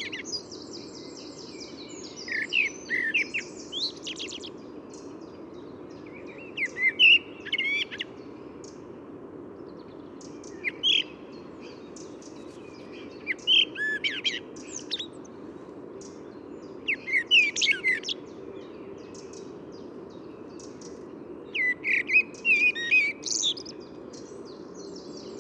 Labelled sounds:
Common Blackbird (Turdus merula)
- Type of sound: song